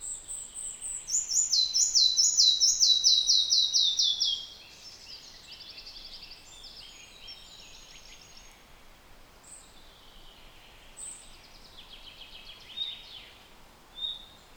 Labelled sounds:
Red-breasted Flycatcher (Ficedula parva)
- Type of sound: song